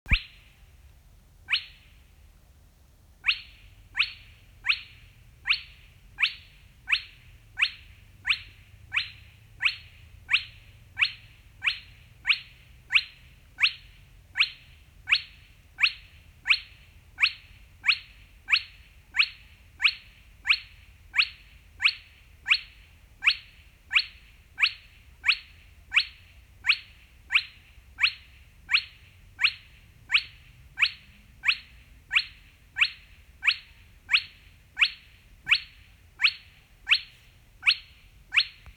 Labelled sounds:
Spotted Crake (Porzana porzana)
- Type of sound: song
- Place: Vallentuna, Vallentuna Municipality, Stockholms län, Sweden
- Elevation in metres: 10
- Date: 2021-05-30 00:05